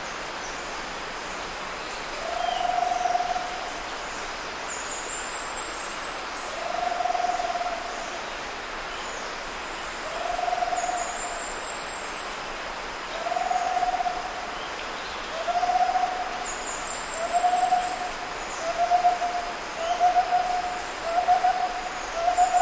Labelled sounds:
Brown-throated Barbet (Psilopogon corvinus)
- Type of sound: song
- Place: Gunung Halimun NP, West Java, Indonesia
- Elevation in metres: 1300
- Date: 2014-09-28 10:00